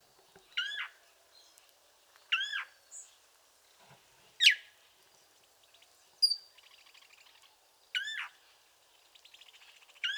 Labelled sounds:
Blue Mockingbird (Melanotis caerulescens)
- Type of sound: call, imitation
- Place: Santo Tomás Mazaltepec, San Andrés Zautla, Oaxaca, Mexico
- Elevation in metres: 1700
- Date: 2022-01-06 08:30